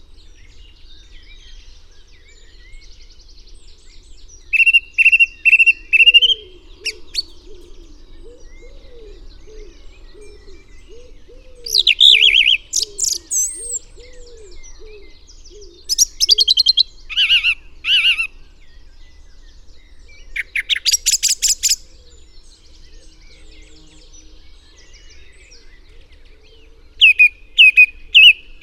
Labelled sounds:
Song Thrush (Turdus philomelos)
- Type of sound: song